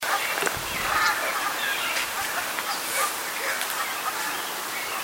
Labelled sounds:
Brant Goose (Branta bernicla)
- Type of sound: flight call
- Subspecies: hrota
- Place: Relative's Yard, Briarcliff Manor, New York, United States
- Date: 2015-05-26 19:30
- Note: Flyover; poor recording as I could only catch the last of the flock; totally unexpected!